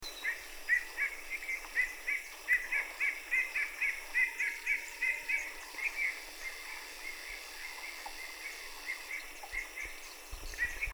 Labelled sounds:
White-throated Bulbul (Alophoixus flaveolus)
- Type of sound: call
- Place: Thekrejuma, Kohima County, Nagaland, India
- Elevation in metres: 750
- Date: 2015-05-09 10:00